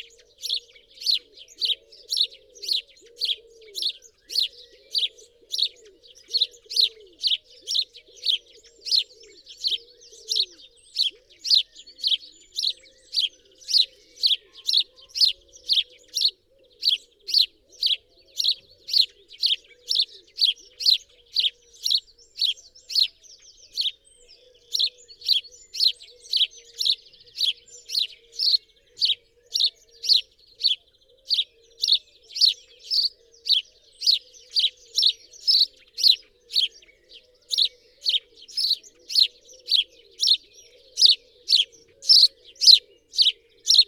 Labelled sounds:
House Sparrow (Passer domesticus)
- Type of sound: song